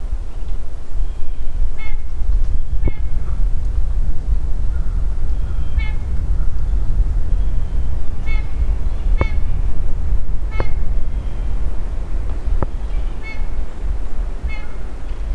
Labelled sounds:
Trumpeter Swan (Cygnus buccinator)
- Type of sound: call
- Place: Sac Bay Park, Fairbanks Township (near Garden), Delta County, Michigan, United States
- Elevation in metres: 180
- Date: 2022-03-29 11:00
- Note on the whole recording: Unmodified recording (static left intact). Originally listed as a Mystery Recording. Identity determined by Bruce Lagerquist. Call is in minor key, with predominant note at about 2200 Hz and harmonic at about 4400 Hz, inflected down. Loudest call is at 1:20 min. followed by what sounds like wingflaps (I recorded for additional minute after these sounds, but no more calls, so trimmed at 1:26 min.) Call seems unaccented, whereas Cooper's Hawk calls are accented at the beginning of each call. Sounds like an open-mouthed call and seems to end in an Ow sound